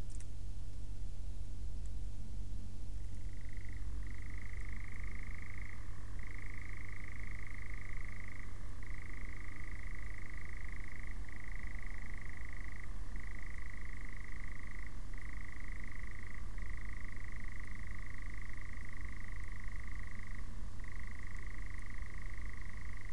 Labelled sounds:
European Nightjar (Caprimulgus europaeus)
- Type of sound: song